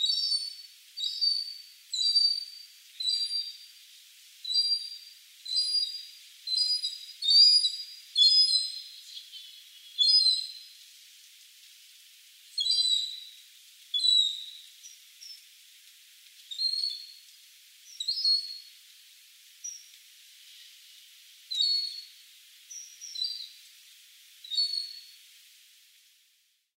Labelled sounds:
Lesser Black-backed Gull (Larus fuscus)
- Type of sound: begging call